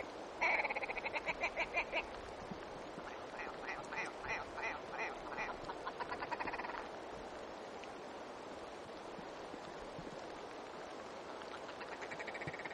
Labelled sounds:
Willow Ptarmigan (Lagopus lagopus)
- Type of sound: call